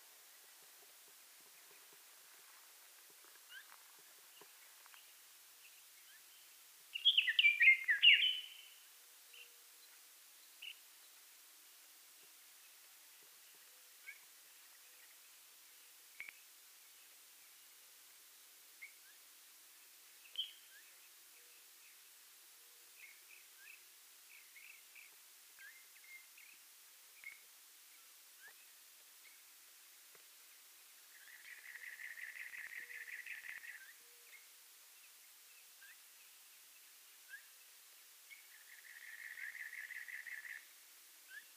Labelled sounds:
Scott's Oriole (Icterus parisorum)